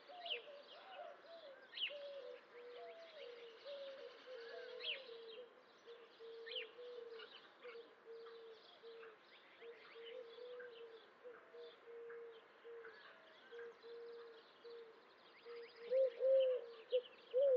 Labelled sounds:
Eurasian Collared Dove (Streptopelia decaocto)